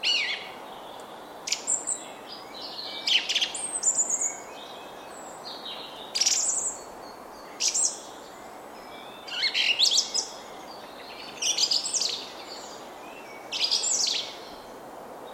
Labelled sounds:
Song Thrush (Turdus philomelos)
- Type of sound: song